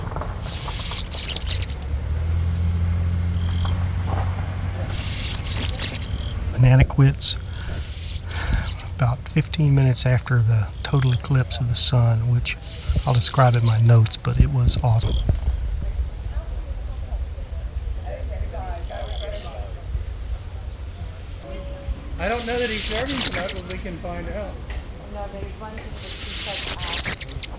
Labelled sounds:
Bananaquit (Coereba flaveola)
- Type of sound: song
- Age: adult
- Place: Antigua & Departments
- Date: 1998-02-26 13:00
- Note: Recorded shortly after a total solar eclispe